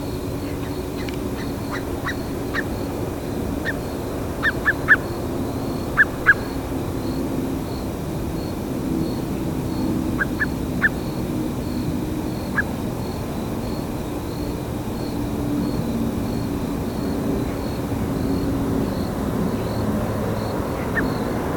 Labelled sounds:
Common Poorwill (Phalaenoptilus nuttallii)
- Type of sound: flight call
- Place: East Loma Alta Drive, Altadena, Los Angeles County, California, United States
- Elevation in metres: 460
- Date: 2017-12-02 20:36
- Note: Flight calls recorded from a bird perched on a steep slope at the boundary between chaparral and a suburban neighborhood. Seen by its eye shine. Some of the sounds probably occurred when the bird flew out to pursue bugs. Equipment: Sony PCM-M10 recorder, a Sennheiser ME62 microphone, and a Telinga 22 inc h parabolic dish. Edits: trimmed and normalized to -3 dB